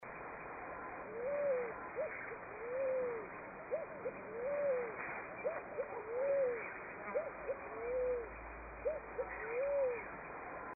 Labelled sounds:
Pale-vented Pigeon (Patagioenas cayennensis)
- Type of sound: song
- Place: Finca San Jorge, Morelia/Caquetá, Colombia
- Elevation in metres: 240
- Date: 2020-09-25 16:30